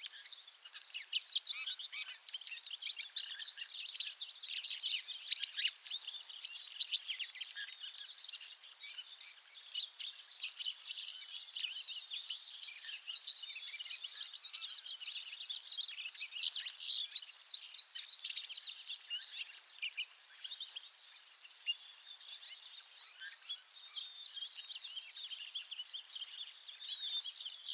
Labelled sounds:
Lawrence's Goldfinch (Spinus lawrencei)